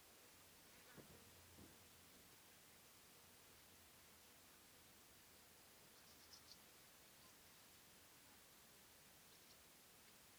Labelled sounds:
Sardinian Warbler (Curruca melanocephala)
- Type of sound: call